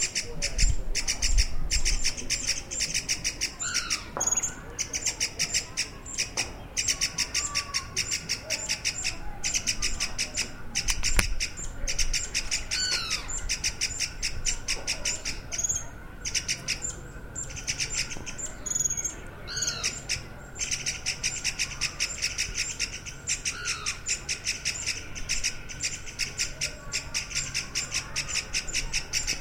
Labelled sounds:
Rufous Sibia (Heterophasia capistrata)
- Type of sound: call